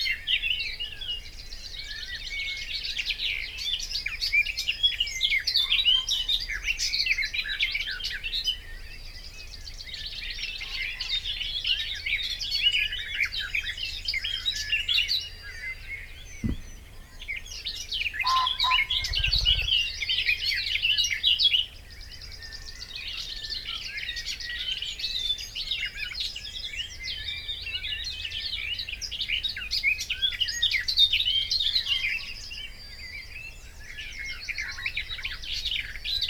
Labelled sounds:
Garden Warbler (Sylvia borin)
- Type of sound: song